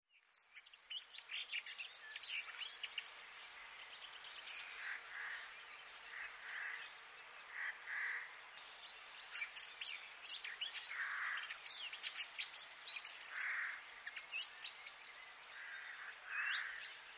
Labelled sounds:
Common Whitethroat (Curruca communis)
- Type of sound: song
- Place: Plateau d'Hauteville, Ain, Auvergne-Rhône-Alpes, France
- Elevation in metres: 750
- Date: 2015-04-21 11:00